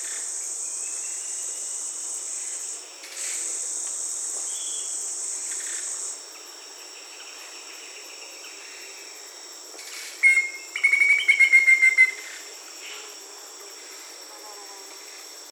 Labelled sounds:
Black-faced Antthrush (Formicarius analis)
- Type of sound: song